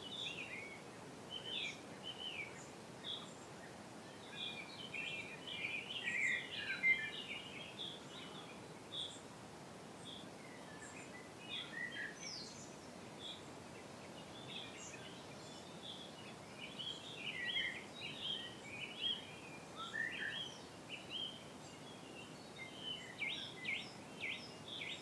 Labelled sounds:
Common Chaffinch (Fringilla coelebs)
- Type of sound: call